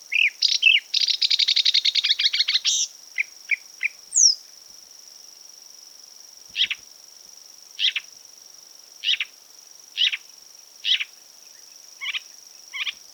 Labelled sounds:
Marsh Warbler (Acrocephalus palustris)
- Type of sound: song